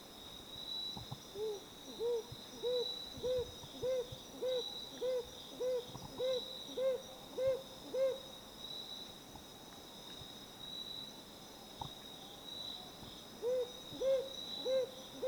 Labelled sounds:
Northern Boobook (Ninox japonica)
- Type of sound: song
- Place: Lanyu, Taitung County, Taiwan
- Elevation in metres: 60
- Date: 2017-03-03 20:00